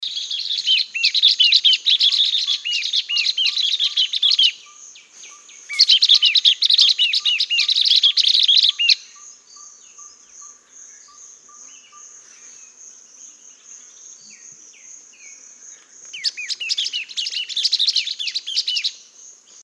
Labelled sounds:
White-chinned Prinia (Schistolais leucopogon)
- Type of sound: call
- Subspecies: leucopogon
- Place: Kalwelwa (main forst), Northwestern Province, Zambia
- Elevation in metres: 1400
- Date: 2021-12-11